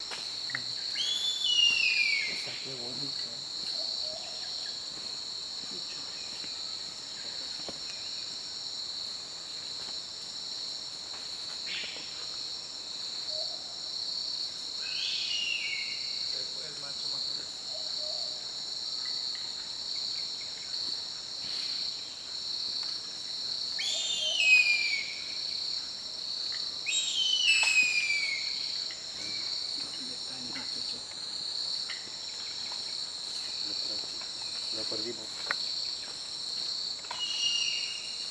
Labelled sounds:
Harpy Eagle (Harpia harpyja)
- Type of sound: call
- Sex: male
- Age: adult
- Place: Refugio Amazonas, Tambopata, Peru
- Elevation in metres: 240
- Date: 2015-06-01 07:10
- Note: A female in a nest, with a chick. Male was sitting in neighbouring tree, calling too. Its the one that sounds lower and shorter